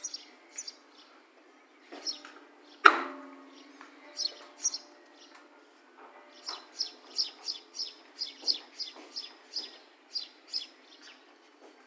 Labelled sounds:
House Sparrow (Passer domesticus)